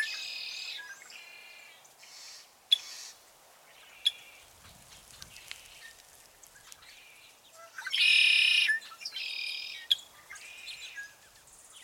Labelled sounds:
Red-winged Blackbird (Agelaius phoeniceus)